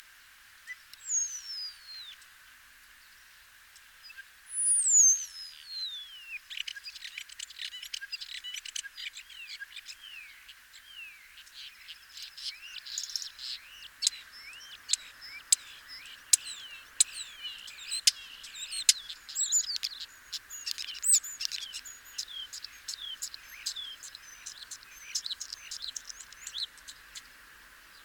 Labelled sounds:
Common Starling (Sturnus vulgaris)
- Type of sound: song
- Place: Toulouse, Haute-Garonne, Occitanie, France
- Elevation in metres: 150
- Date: 2018-03-28 09:30